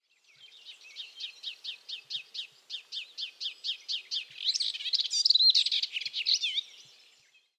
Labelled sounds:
Melodious Warbler (Hippolais polyglotta)
- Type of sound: call, imitation
- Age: adult
- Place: Baix Camp (near Riudecols), Tarragona, Catalunya, Spain
- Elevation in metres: 400
- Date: 2020-06-14 09:30